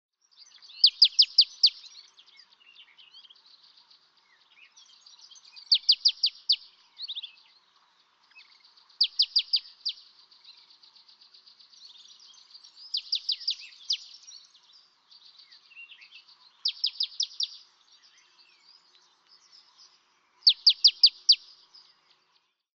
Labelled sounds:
Malachite Sunbird (Nectarinia famosa)
- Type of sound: call
- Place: Paarl Mountain area, Paarl, Western Cape, South Africa
- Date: 2017-09-17 08:00